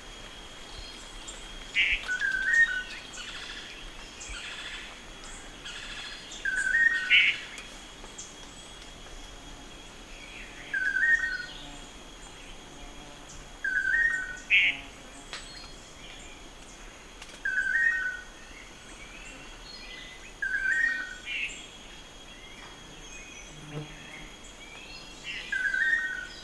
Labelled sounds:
Long-tailed Manakin (Chiroxiphia linearis)
- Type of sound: song